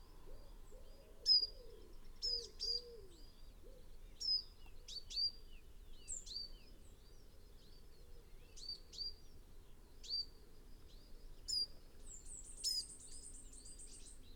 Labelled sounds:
Coal Tit (Periparus ater)
- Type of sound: call
- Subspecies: britannicus
- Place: Ryedale District (near West Lutton), North Yorkshire, England, United Kingdom
- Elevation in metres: 100
- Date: 2018-07-15 06:48